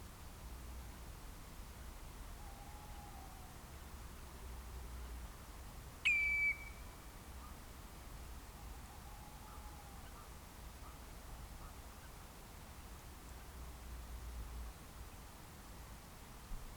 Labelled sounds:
Common Redshank (Tringa totanus)
- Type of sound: call